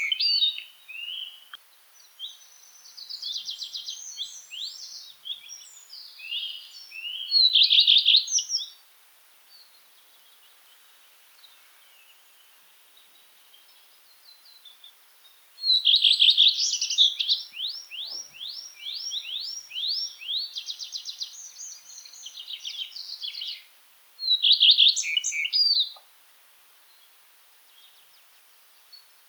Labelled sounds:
Common Redstart (Phoenicurus phoenicurus)
- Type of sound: song